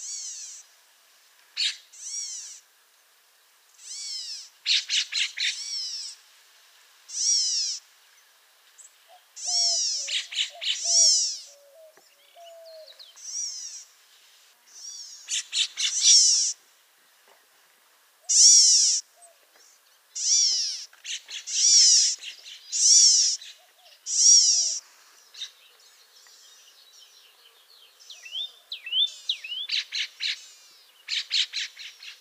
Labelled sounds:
California Scrub Jay (Aphelocoma californica)
- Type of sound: call